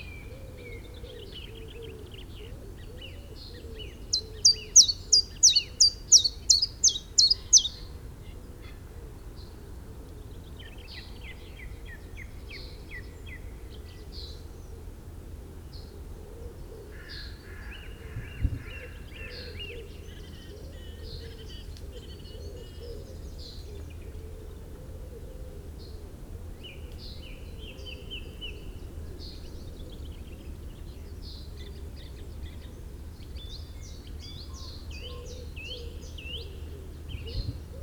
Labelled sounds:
Common Chiffchaff (Phylloscopus collybita)
- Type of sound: song